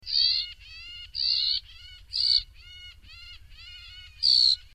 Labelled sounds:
Great Grey Shrike (Lanius excubitor)
- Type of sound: call, flight call
- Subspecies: excubitor
- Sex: male
- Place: Gmina Mogielnica, Grójec County, Masovian Voivodeship, Poland
- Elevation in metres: 120
- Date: 2014-02-23 11:00
- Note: Most aggressive call in direct attack on intruder bird Probably male by behaviour